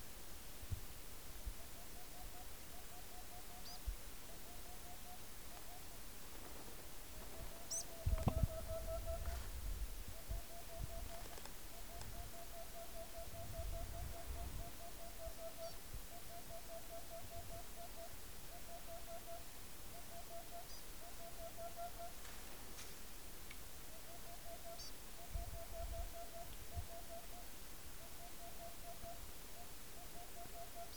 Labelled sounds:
Boreal Owl (Aegolius funereus)
- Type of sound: call, song
- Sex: female, male
- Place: Gmina Gródek, białostocki, Podlaskie Voivodeship, Poland
- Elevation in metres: 160
- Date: 2018-04-03 03:00